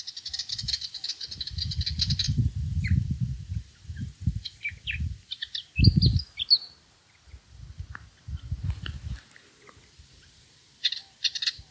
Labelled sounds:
Willie Wagtail (Rhipidura leucophrys)
- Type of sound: song